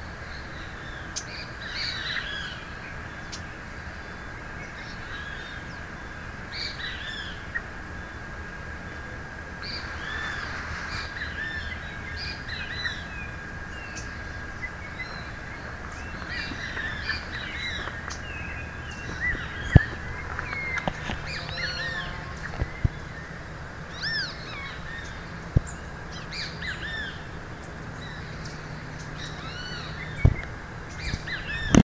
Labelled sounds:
Great Kiskadee (Pitangus sulphuratus)
- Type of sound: song